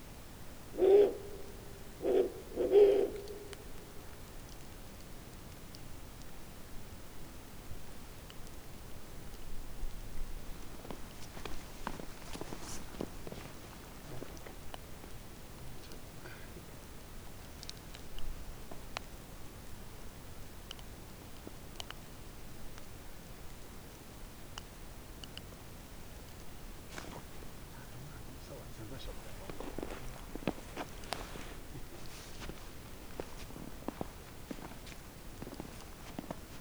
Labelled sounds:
Ural Owl (Strix uralensis)
- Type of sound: call
- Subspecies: macroura
- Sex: female
- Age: adult
- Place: Nagyvisnyó, Bélapátfalva, Heves County, Hungary
- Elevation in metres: 850
- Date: 2015-03-14 19:42
- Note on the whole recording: Not modified. Edge of mature mixed forest, mainly deciduous but some spruce trees, as well. Same bird as on XC860541